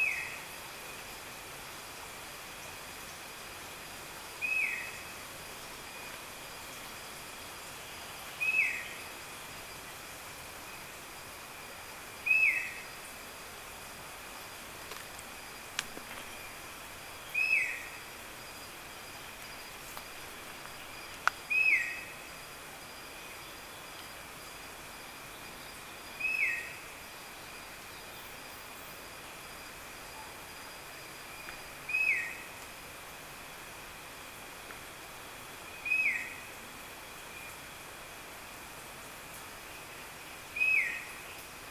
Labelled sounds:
Spotted Wood Kingfisher (Actenoides lindsayi)
- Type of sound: call